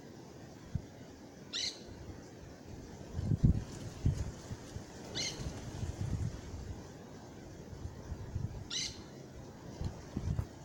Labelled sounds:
Orange-chinned Parakeet (Brotogeris jugularis)
- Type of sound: call